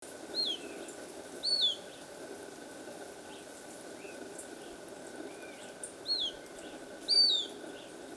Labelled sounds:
Chilean Hawk (Accipiter chilensis)
- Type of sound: call
- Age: juvenile
- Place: Valdivia, Valdivia, Región de los Ríos, Chile
- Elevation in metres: 800
- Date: 2016-02-29 10:00
- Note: La grabación fue realizada bajo observación directa de los juveniles con una Canon 7D